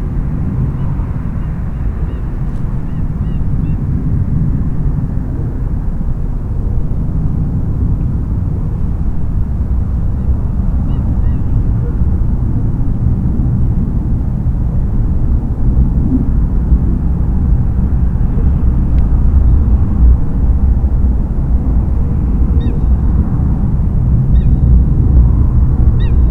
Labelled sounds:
Eurasian Coot (Fulica atra)
- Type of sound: nocturnal flight call
- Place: Fléron, Liège, Wallonie, Belgium
- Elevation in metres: 200
- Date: 2023-02-20 20:29